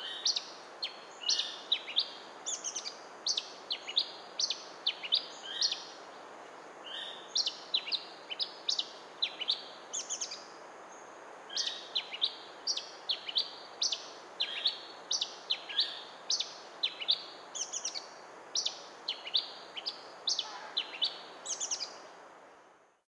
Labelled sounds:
Dusky Myzomela (Myzomela obscura)
- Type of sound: song